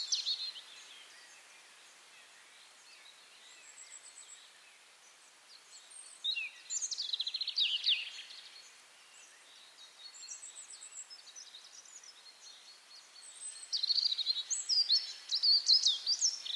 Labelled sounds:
European Robin (Erithacus rubecula)
- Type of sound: song